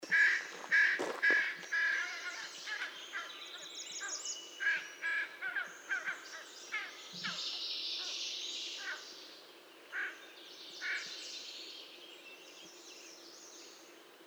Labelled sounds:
American Crow (Corvus brachyrhynchos)
- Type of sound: call
- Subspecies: hesperis
- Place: Tyhee Lake Provincial Park, near Telkwa, British Columbia, Canada
- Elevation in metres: 500
- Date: 2014-06-22 05:25
- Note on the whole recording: 3rd group recorded today, 1st recording of it; different from any group recorded before; sound somewhat like NW Crows, but I suspect this involves young birds (too far inland as well)